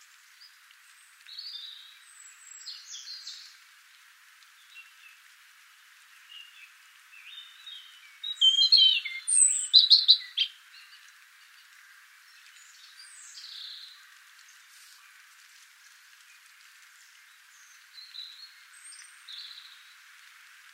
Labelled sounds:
European Robin (Erithacus rubecula)
- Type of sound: song